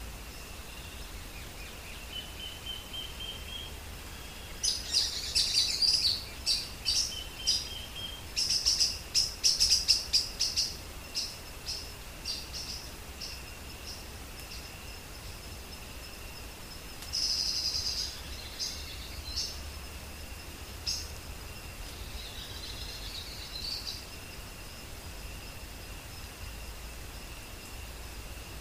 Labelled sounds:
Rufous-breasted Leaftosser (Sclerurus scansor)
- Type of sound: alarm call, call, flight call
- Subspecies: cearensis
- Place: Crato, Ceará, Brazil
- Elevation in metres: 950
- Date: 2022-02-08 10:00